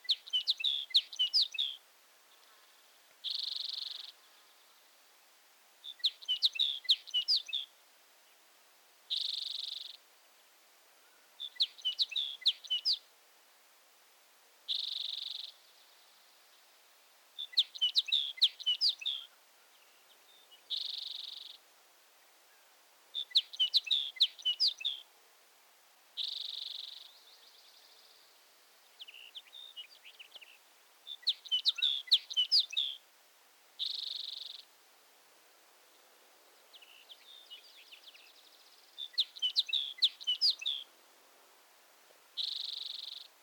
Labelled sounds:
Bell's Sparrow (Artemisiospiza belli)
- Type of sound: song